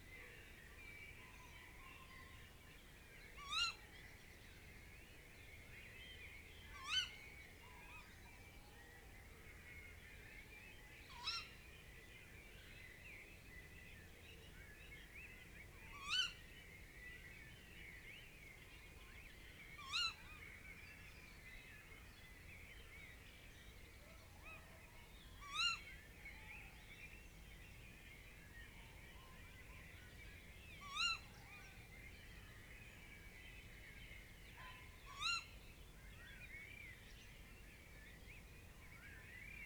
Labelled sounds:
Little Owl (Athene noctua)